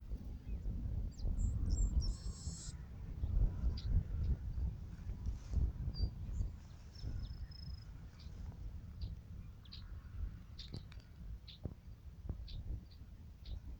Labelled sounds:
White-browed Blackbird (Leistes superciliaris)
- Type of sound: song
- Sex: male
- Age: adult
- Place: Artigas, Uruguay
- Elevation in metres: 70
- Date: 2018-10-15 10:00
- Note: realizando vuelos nupciales